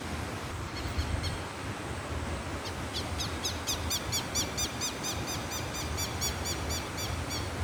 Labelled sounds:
Southern Lapwing (Vanellus chilensis)
- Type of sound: alarm call
- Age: adult
- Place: Algeciras, Huila, Colombia
- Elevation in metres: 1000
- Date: 2021-03-25 15:30